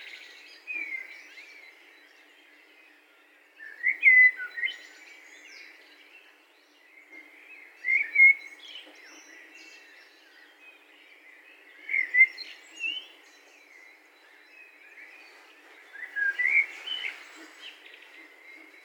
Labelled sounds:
Common Blackbird (Turdus merula)
- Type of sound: song